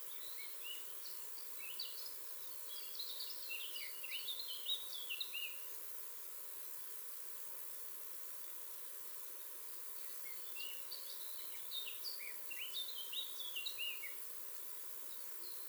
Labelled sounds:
Eurasian Blackcap (Sylvia atricapilla)
- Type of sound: song